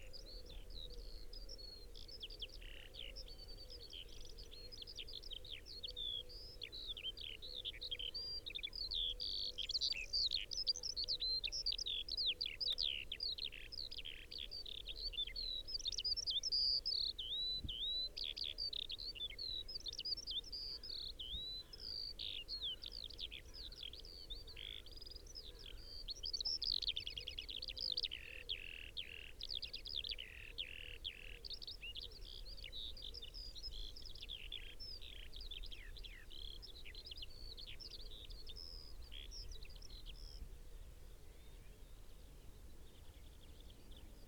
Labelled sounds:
Eurasian Skylark (Alauda arvensis)
- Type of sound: song